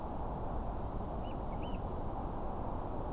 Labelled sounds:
Eurasian Oystercatcher (Haematopus ostralegus)
- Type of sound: nocturnal flight call
- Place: Great Britain (near Huddersfield), West Yorkshire, England, United Kingdom
- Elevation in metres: 150
- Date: 2021-03-21 00:46